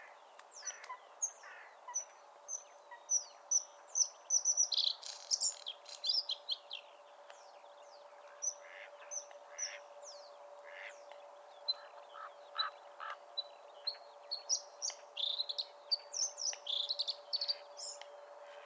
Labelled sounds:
Bluethroat (Luscinia svecica)
- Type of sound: song
- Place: Ried bei Kerzers, See, Fribourg, Switzerland
- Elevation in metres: 440
- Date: 2021-03-24 07:30